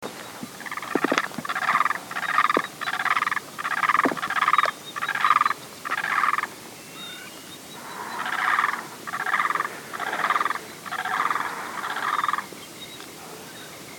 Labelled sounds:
Blue Crane (Grus paradisea)
- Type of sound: call
- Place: Benfontijn Gamereserve, Lejweleputswa, Free State, South Africa
- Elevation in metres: 1200
- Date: 2013-02-01